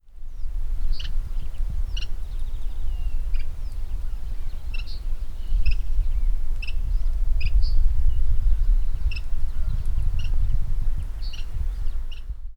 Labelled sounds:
Water Rail (Rallus aquaticus)
- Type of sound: call
- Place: Gmina Śmigiel, kościański, wielkopolskie, Poland
- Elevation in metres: 80
- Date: 2018-03-11 17:30